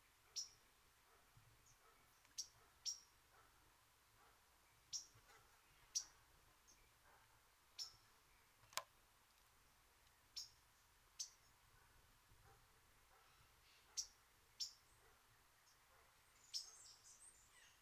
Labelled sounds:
Rose-bellied Bunting (Passerina rositae)
- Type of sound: call